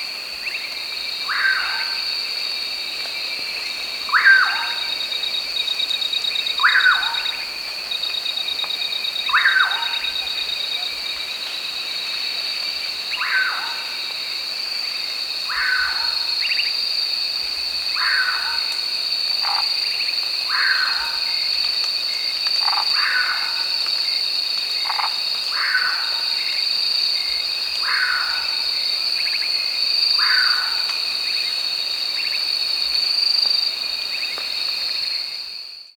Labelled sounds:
Upland Sandpiper (Bartramia longicauda)
- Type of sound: nocturnal flight call